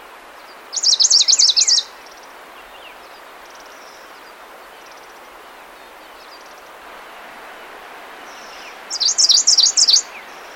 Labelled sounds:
Greenish Warbler (Phylloscopus trochiloides)
- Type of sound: song
- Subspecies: obscuratus
- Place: Bei Zha Forest Reserve, Qinghai, China
- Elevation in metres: 4000
- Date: 2014-07-08 12:30